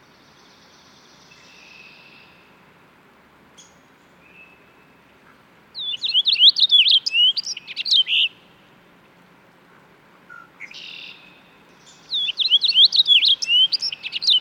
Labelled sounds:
Purple Finch (Haemorhous purpureus)
- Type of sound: song